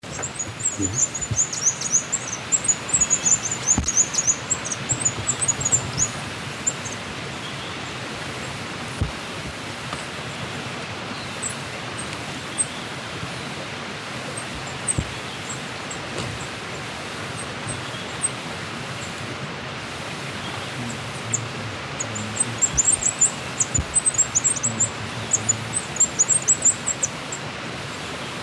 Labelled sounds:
Masked Flowerpiercer (Diglossa cyanea)
- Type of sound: song
- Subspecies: cyanea
- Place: Azuay: upper Yunguilla Valley, Ecuador
- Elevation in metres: 1800
- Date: 1998-12-03 05:56